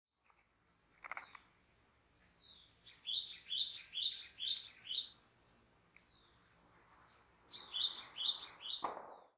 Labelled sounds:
Cinereous Tit (Parus cinereus)
- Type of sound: song
- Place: Matang Mangrove Forest Reserve, Malaysia
- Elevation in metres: 10
- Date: 2023-01-21 10:00